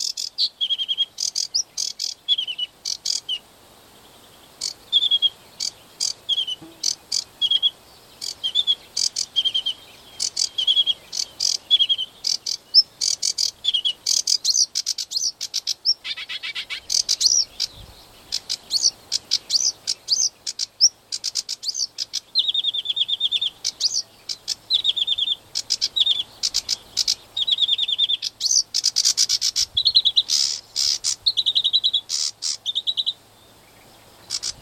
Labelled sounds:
Sedge Warbler (Acrocephalus schoenobaenus)
- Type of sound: song